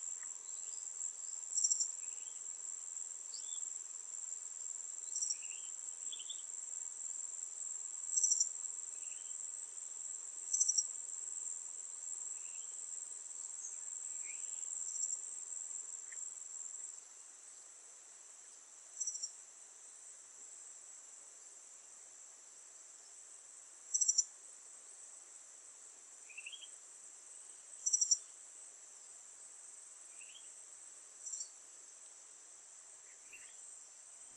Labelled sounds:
Grey-streaked Flycatcher (Muscicapa griseisticta)
- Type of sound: call